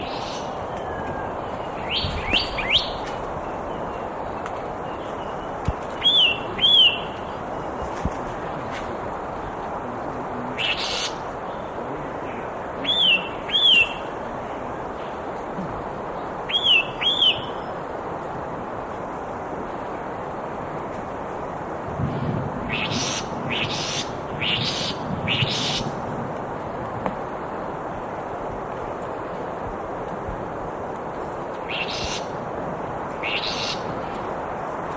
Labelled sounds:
Broad-billed Flycatcher (Myiagra ruficollis)
- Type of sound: song
- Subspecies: mimikae
- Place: Serayu Island, Freeport, Papua, Indonesia
- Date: 2002-04-20 12:02